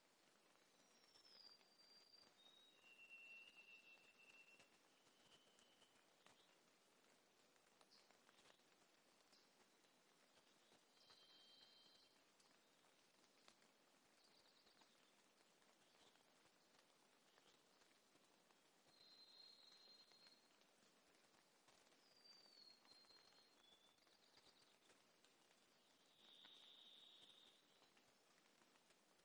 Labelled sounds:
Varied Thrush (Ixoreus naevius)
- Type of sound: song